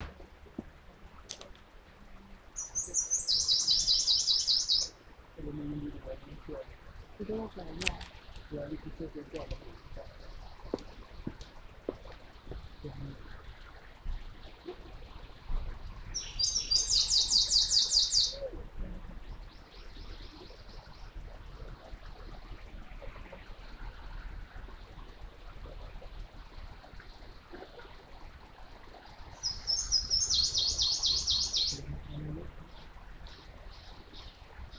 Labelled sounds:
Claudia's Leaf Warbler (Phylloscopus claudiae)
- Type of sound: song
- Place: Wuling Shan Nature Reserve, Hebei Province, China
- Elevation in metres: 1800
- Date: 2021-06-27 10:30